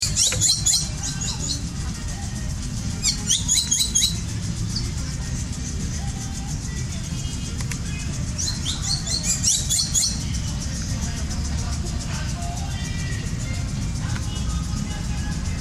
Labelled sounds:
Carib Grackle (Quiscalus lugubris)
- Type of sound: call
- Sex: male
- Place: Valledupar, Cesar, Colombia
- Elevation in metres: 190
- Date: 2017-10-13 07:00
- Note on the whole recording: fueron grabados en una granja donde se cultiva pasto